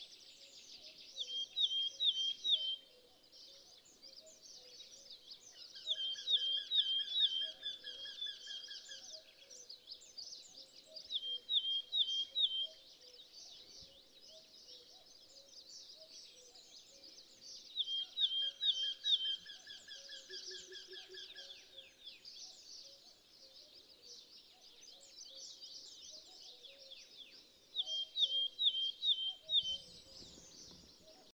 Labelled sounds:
Willow Tit (Poecile montanus)
- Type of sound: song